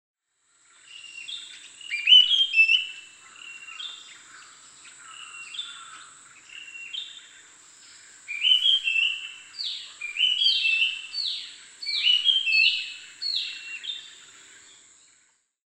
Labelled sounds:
White-chested Babbler (Pellorneum rostratum)
- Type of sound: song
- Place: Lower Kinabatangan River, Sabah, Borneo, Malaysia
- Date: 2017-02-12 09:00
- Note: Song and duet